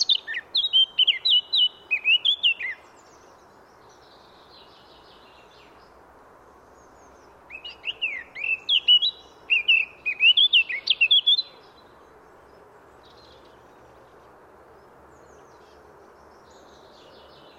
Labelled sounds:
Eurasian Blackcap (Sylvia atricapilla)
- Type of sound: song